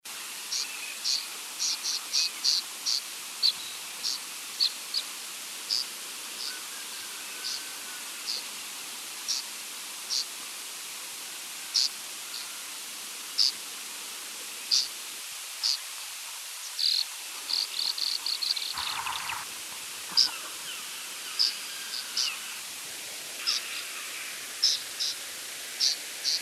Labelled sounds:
Chilean Swallow (Tachycineta leucopyga)
- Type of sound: flight call,song,chasing call
- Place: Piedra Azul Alto, Puerto Montt, Llanquihue, Los Lagos, Chile
- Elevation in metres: 100
- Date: 2020-02-28 10:20
- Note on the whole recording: DCB 803-1